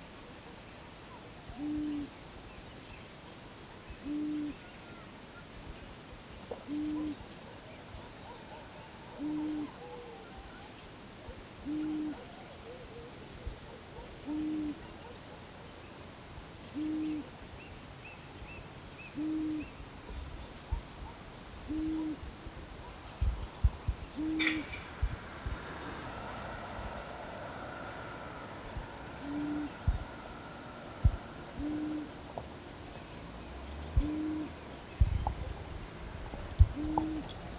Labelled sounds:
Long-eared Owl (Asio otus)
- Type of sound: song